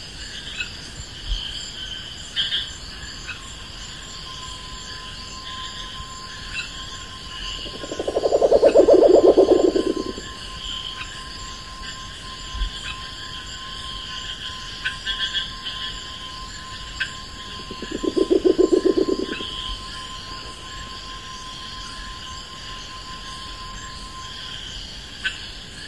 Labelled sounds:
Band-bellied Owl (Pulsatrix melanota)
- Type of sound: Song